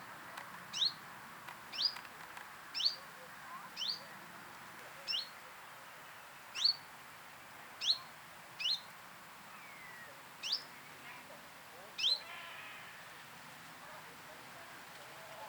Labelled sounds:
Common Chiffchaff (Phylloscopus collybita)
- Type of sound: call